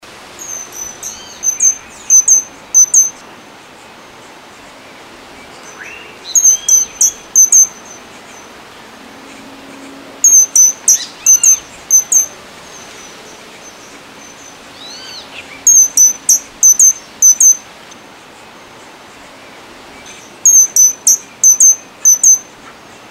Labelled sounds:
Rufous-tailed Hummingbird (Amazilia tzacatl)
- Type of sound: song
- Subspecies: tzacatl
- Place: Hotel Bougainvillea, San Jose, Costa Rica
- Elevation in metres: 1200
- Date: 2012-06-28